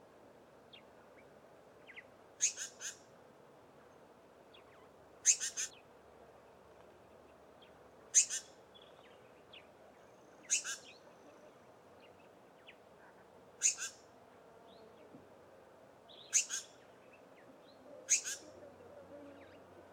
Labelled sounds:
Blue-mantled Crested Flycatcher (Trochocercus cyanomelas)
- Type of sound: song